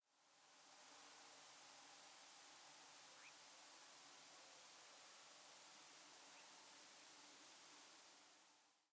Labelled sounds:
European Nightjar (Caprimulgus europaeus)
- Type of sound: nocturnal flight call
- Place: Sukaity, Karmana tumani, Navoiy viloyati, Uzbekistan
- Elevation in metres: 320
- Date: 2021-04-08 21:00